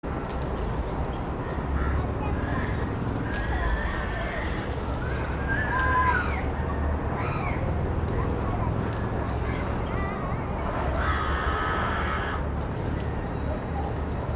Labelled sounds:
House Crow (Corvus splendens)
- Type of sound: call
- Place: Bardez (near Calangute), North Goa, Goa, India
- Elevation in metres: 10
- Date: 2014-11-16 18:00